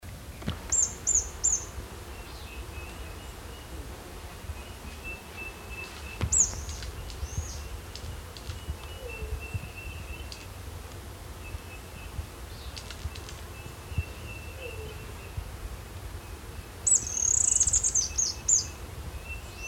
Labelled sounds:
Black-capped Tyrannulet (Phyllomyias nigrocapillus)
- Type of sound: call, calls
- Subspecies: flavimentum
- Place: Magdalena: San Lorenzo ridge, Sierra Nevada de Santa Marta, Colombia
- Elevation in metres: 2580
- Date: 2007-02-04 09:40